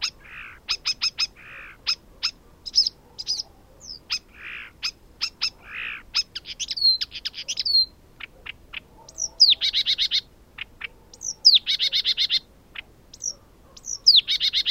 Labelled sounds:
Blyth's Reed Warbler (Acrocephalus dumetorum)
- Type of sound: song